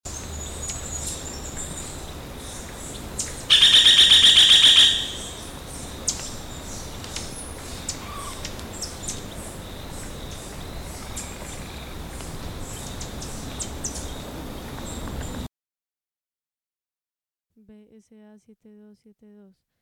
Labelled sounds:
Golden-olive Woodpecker (Colaptes rubiginosus)
- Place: Reserva Bremen, bosque entresacado y secundarios, Colombia
- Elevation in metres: 1750
- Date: 2001-08-19